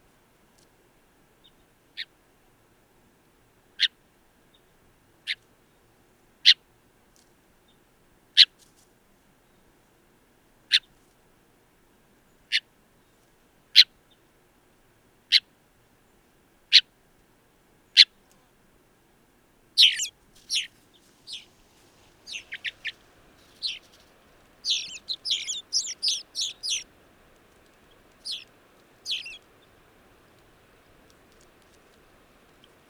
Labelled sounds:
Black Rosy Finch (Leucosticte atrata)
- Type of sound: call